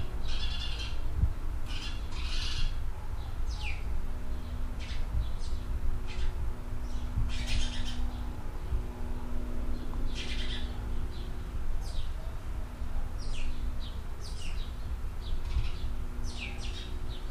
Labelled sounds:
House Sparrow (Passer domesticus)
- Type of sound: call